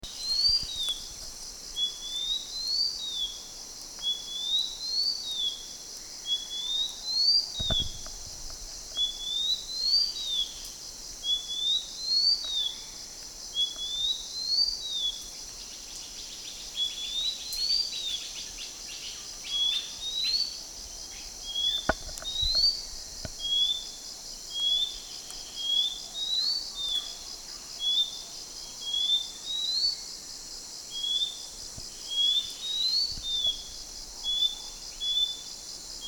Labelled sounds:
Malaysian Blue Flycatcher (Cyornis turcosus)
- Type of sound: song
- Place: Tawau Hills Park, Sabah, Borneo, Malaysia
- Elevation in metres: 280
- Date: 2010-07-31
- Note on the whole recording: at edge of oil palm next to Bombalai Hill